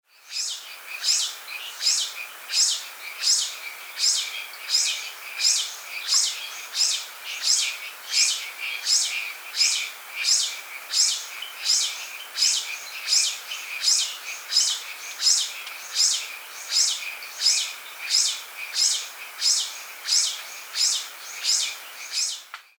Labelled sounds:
Hooded Mountain Tanager (Buthraupis montana)
- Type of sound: dawn song
- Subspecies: cucullata
- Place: Esmeraldas: Cayapachupa, Cordillera de Toisán, Cotacachi-Cayapas Ecological Reserve, Ecuador
- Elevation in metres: 3100